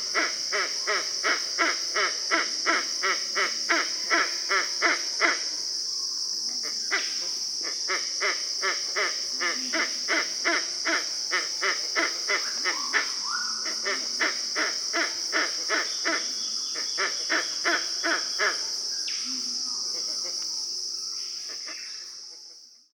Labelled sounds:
Blyth's Hornbill (Rhyticeros plicatus)
- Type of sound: alarm call